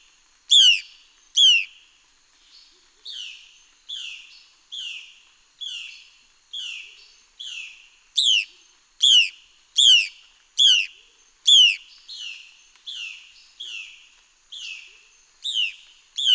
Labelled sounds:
Violaceous Jay (Cyanocorax violaceus)
- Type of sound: call